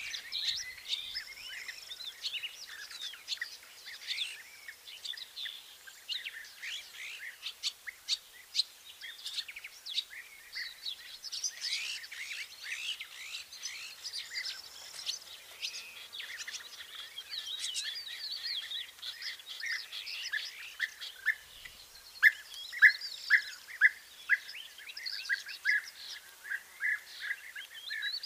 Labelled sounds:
European Bee-eater (Merops apiaster)